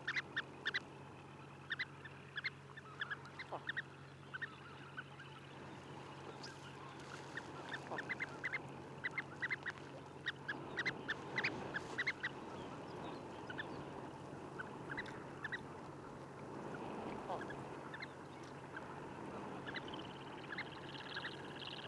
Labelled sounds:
Red Phalarope (Phalaropus fulicarius)
- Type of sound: song